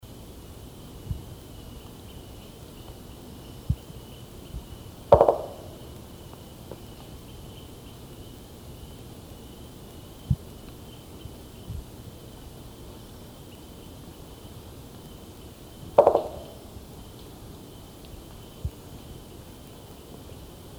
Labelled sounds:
Crimson-bellied Woodpecker (Campephilus haematogaster)
- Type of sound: call
- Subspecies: haematogaster
- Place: Morona-Santiago: w-slope Cord. de Cutucú, Ecuador
- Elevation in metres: 1960
- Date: 2002-08-19 16:30